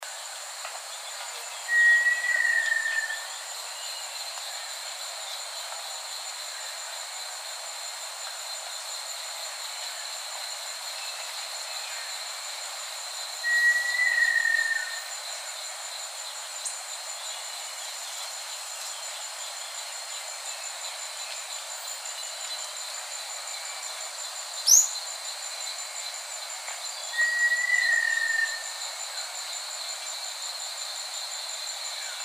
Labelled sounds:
Little Tinamou (Crypturellus soui)
- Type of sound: song
- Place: RNA El Paujil, Serrania de las Quinchas, Santander, Colombia
- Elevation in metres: 300
- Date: 2007-06-12 08:16